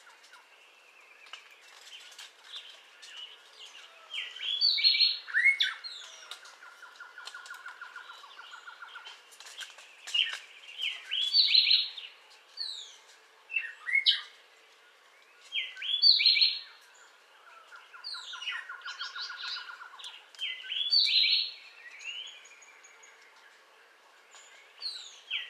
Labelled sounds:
Rosy Thrush-tanager (Rhodinocichla rosea)
- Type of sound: song